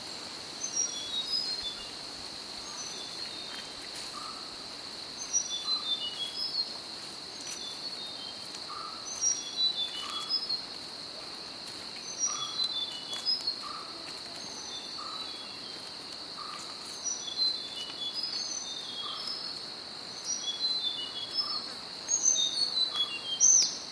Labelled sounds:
Tickell's Blue Flycatcher (Cyornis tickelliae)
- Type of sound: song
- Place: Dhoni Hills, Palakkad, Kerala, India
- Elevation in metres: 130
- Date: 2015-05-17 12:30